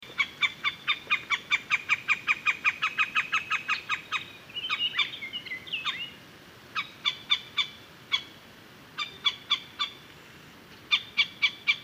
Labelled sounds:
Golden-fronted Woodpecker (Melanerpes aurifrons)
- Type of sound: call
- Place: United States Rio Grande Village, Big Bend National Park, Brewster Co., Texas, United States
- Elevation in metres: 564
- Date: 2011-06-19 17:24